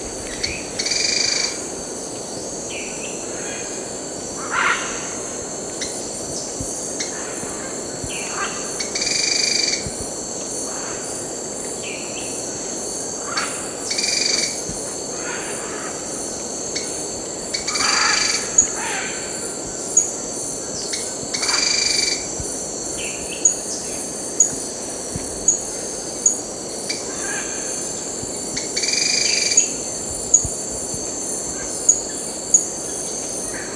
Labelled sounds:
Snethlage's Tody-Tyrant (Hemitriccus minor)
- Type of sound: call
- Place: Pousada Rio Azul, PA, Brazil
- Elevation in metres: 220
- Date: 2022-07-11 17:12